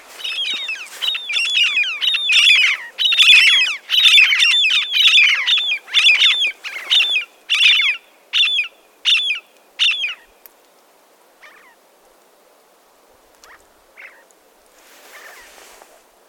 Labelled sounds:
Snow Partridge (Lerwa lerwa)
- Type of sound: call
- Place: Sela pass area, Arrunachal Pradesh, India
- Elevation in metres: 3800
- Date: 2017-02-28 07:00
- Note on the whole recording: 8 birds together, a few of them calling